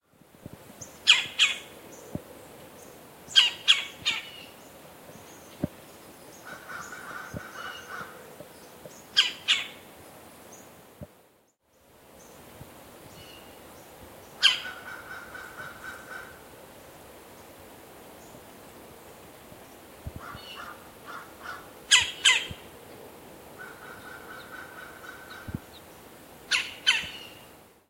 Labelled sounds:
Red-bellied Woodpecker (Melanerpes carolinus)
- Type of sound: call
- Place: Carver Park Reserve, Carver, Minnesota, United States
- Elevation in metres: 300
- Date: 2011-02-19 07:58